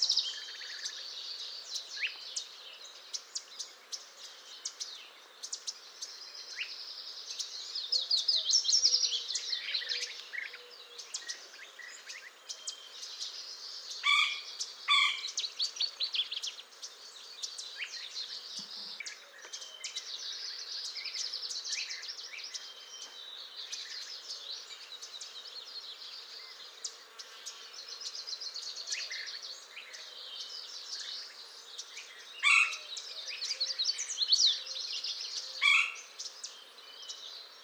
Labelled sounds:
Gila Woodpecker (Melanerpes uropygialis)
- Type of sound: call